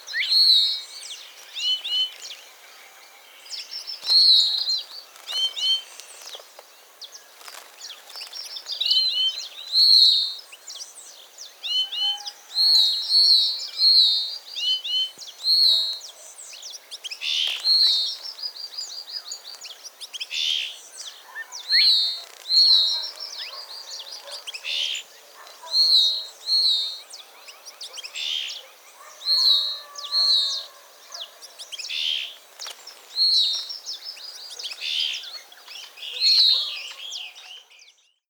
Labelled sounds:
Velvet-fronted Euphonia (Euphonia concinna)
- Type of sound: call
- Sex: male
- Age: adult
- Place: Mana Dulce, Cundinamarca, Colombia
- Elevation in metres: 380
- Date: 2020-06-10 06:00
- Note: different call types of a group of 4 adult males